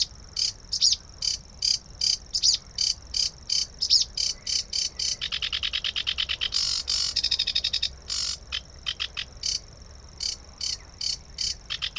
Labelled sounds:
Sedge Warbler (Acrocephalus schoenobaenus)
- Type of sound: song